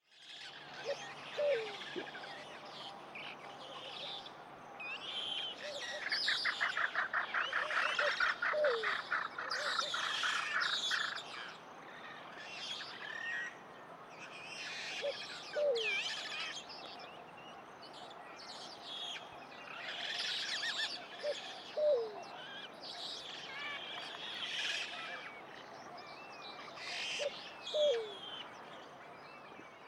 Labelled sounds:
Northern White-faced Owl (Ptilopsis leucotis)
- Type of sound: song
- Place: Réserve naturelle communautaire de Palmarin, Fatick, Senegal
- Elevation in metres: 10
- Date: 2016-11-24 18:30